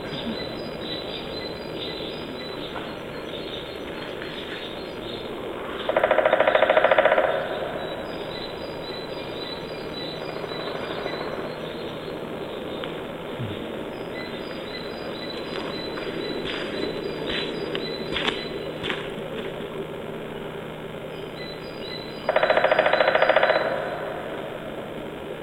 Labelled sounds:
Eurasian Three-toed Woodpecker (Picoides tridactylus)
- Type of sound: drumming